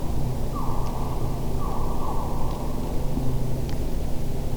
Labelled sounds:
Boreal Owl (Aegolius funereus)
- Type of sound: call
- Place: Österängby, Rimbo, Uppland, Sweden
- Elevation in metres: 30
- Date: 2024-02-19 21:24